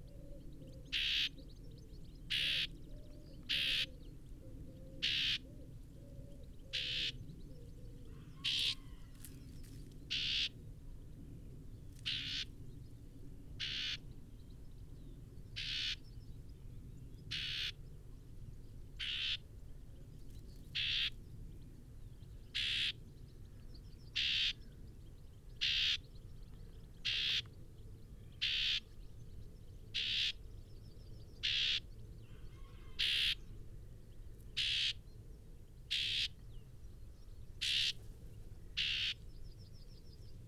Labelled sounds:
Common Whitethroat (Curruca communis)
- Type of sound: call